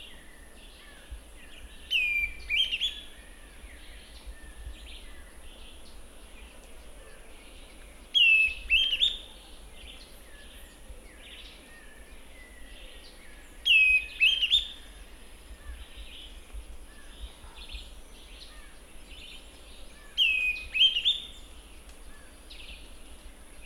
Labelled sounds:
Greenish Schiffornis (Schiffornis virescens)
- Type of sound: song